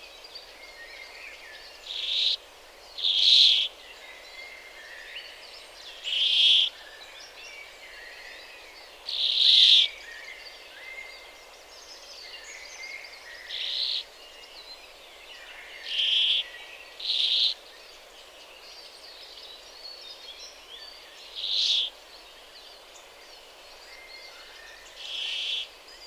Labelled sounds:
Brambling (Fringilla montifringilla)
- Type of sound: song